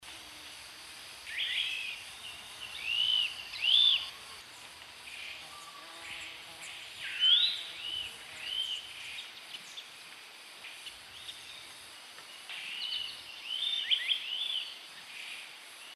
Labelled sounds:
Zimmer's Flatbill (Tolmomyias assimilis)
- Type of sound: song
- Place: Parque Estadual Chandless, Santa Rosa do Purus, Acre, Brazil
- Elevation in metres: 250
- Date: 2008-08-07 12:35
- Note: DCB 630-3